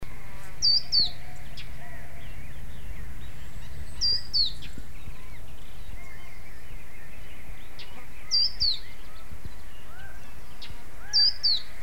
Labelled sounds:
Verdin (Auriparus flaviceps)
- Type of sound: song
- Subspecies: lamprocephalus
- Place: Punta Arena, Baja Sur, Mexico
- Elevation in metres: 5
- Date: 2007-03-21 07:30